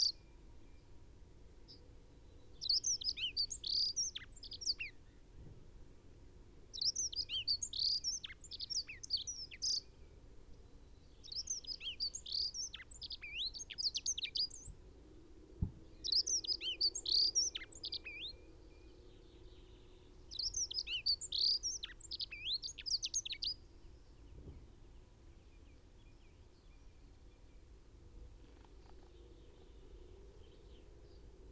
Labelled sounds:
Dunnock (Prunella modularis)
- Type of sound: song
- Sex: male
- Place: Ryedale District (near Helperthorpe), North Yorkshire, England, United Kingdom
- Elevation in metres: 80
- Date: 2014-04-21 06:48